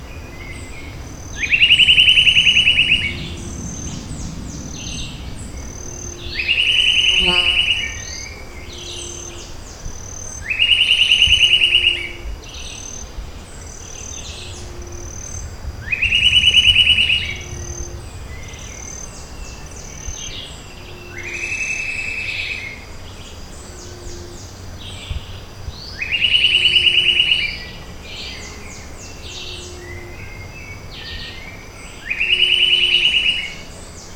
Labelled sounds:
Grey-hooded Attila (Attila rufus)
- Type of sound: call
- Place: Parque Natural Augusto Rushi, São José dos Campos, SP, Brazil
- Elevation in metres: 750
- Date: 2016-12-27 07:30